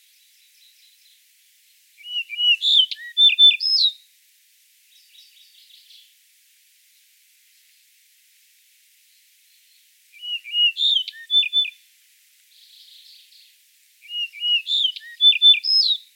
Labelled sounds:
Yellow-breasted Bunting (Emberiza aureola)
- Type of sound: song